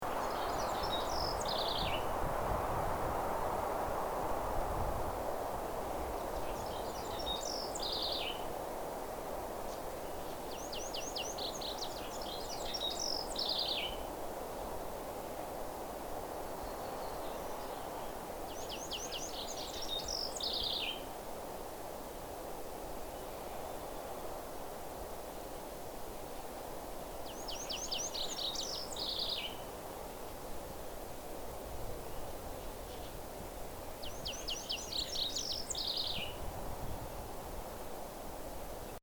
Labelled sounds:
House Wren (Troglodytes aedon)
- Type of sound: song
- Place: Rd between Reef Townsite and Ramsey Vista Campgrounds, Carr Canyon, Cochise Co., Arizona, United States
- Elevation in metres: 2200
- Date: 2017-07-01 09:52
- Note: Singing from middle height in tall pines on steep hillside